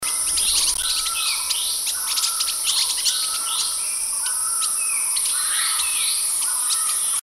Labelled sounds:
Striated Yuhina (Staphida castaniceps)
- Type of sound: call
- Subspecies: striata
- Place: Kaeng Krachan National Park, KM 26-29, Phetchaburi, Thailand
- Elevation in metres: 750
- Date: 2012-01-25